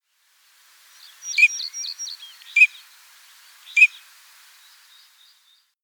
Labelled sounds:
Eurasian Teal (Anas crecca)
- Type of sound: song
- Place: Hammervatnet, Levanger, Nord-Trøndelag, Norway
- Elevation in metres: 30
- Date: 2015-05-13 11:30